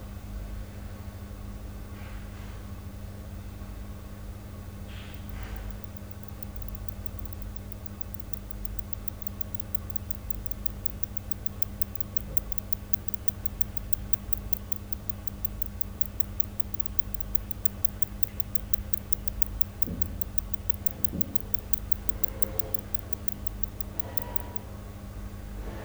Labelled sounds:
Southern Saw-tailed Bush-cricket (Barbitistes fischeri)
- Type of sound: calling song
- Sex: male
- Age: adult
- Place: Provence, Le Destet, St. Mouries des AlpillesUmg. Arles, France
- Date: 1990-06-20
- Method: studio recording
- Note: Filename: bafi9002_125.wav; light: position-detection lamp; tape no.: R90-2